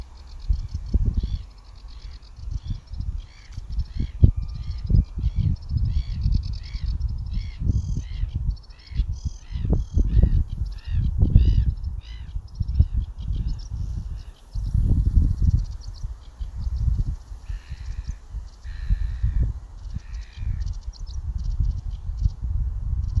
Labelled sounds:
Common Tern (Sterna hirundo)
- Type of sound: call
- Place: Galway, Galway City, County Galway, Ireland
- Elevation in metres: 5
- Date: 2018-07-10 11:30